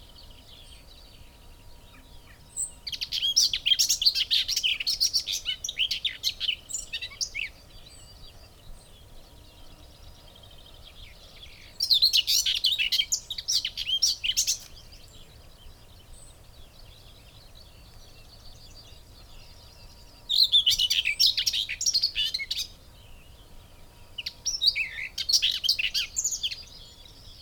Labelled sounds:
Common Whitethroat (Curruca communis)
- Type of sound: song